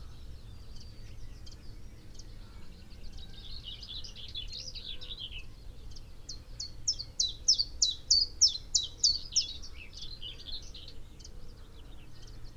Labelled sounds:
Common Whitethroat (Curruca communis)
- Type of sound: song